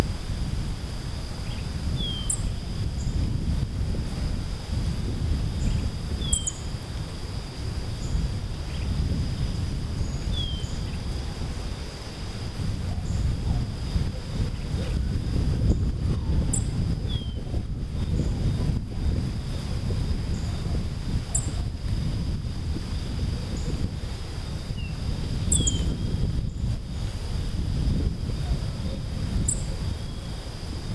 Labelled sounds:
Blue-browed Tanager (Tangara cyanotis)
- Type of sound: call
- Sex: female, male
- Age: adult
- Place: Plataforma, San Martin, Peru
- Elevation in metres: 1600
- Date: 2022-11-10 07:00